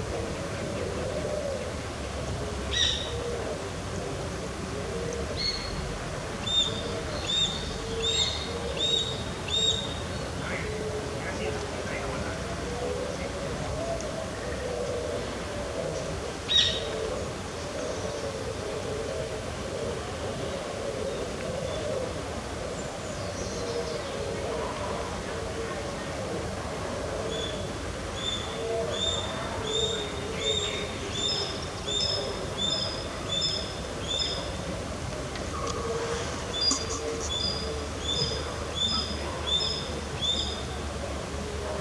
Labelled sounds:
Harris's Hawk (Parabuteo unicinctus)
- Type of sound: song